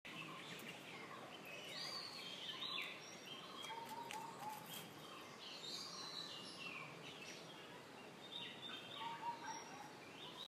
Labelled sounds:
Indian Scimitar Babbler (Pomatorhinus horsfieldii)
- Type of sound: call
- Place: Nandi Hills, Chikballapur, Karnataka, India
- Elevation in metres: 1500
- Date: 2017-04-24 08:00